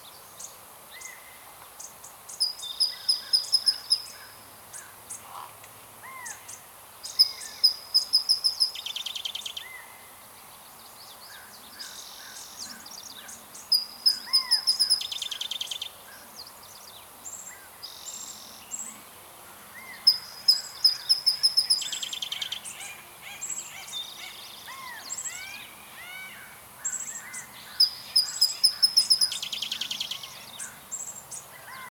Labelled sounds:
California Towhee (Melozone crissalis)